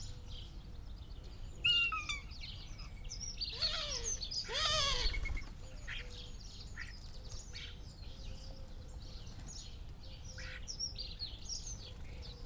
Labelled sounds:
Common Starling (Sturnus vulgaris)
- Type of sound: call
- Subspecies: vulgaris
- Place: Ryedale District (near Helperthorpe), North Yorkshire, England, United Kingdom
- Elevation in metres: 80
- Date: 2019-03-17 08:28
- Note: Starling call ... not filtered ... lavalier mics clipped to bag ... background noise ... taken from extended recording ... birds feeding